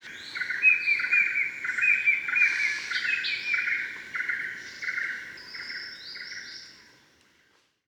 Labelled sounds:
Banded Bay Cuckoo (Cacomantis sonneratii)
- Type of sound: song
- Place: Cat Tien National Park, Cochinchina, Vietnam
- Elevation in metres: 70
- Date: 2013-01-03 07:11